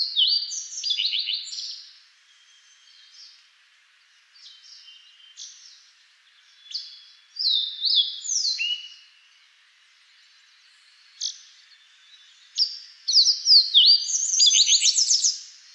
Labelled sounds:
Sooty Fox Sparrow (Passerella unalaschcensis)
- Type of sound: song